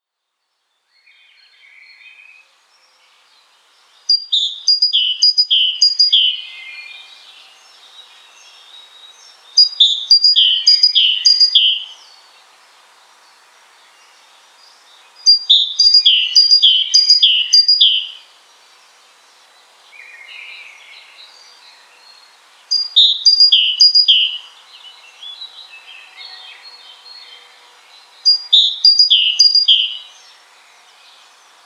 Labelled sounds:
Great Tit (Parus major)
- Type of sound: song
- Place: Arnhem, Arnhem, Gelderland, Netherlands
- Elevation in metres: 10
- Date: 2019-05-10 04:54